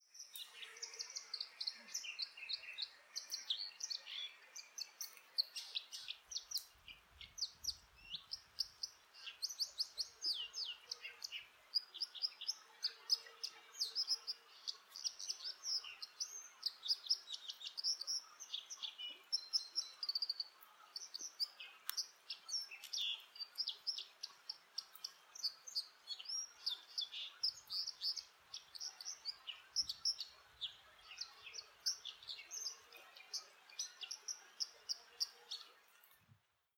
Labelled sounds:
White-throated Dipper (Cinclus cinclus)
- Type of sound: song
- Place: Staffordshire Moorlands District, Staffordshire, England, United Kingdom
- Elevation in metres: 160
- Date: 2019-02-19 11:30